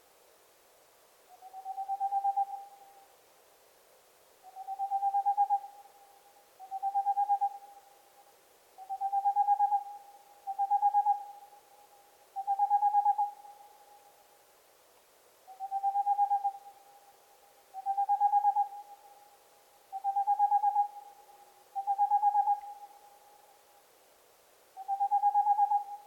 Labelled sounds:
Boreal Owl (Aegolius funereus)
- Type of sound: song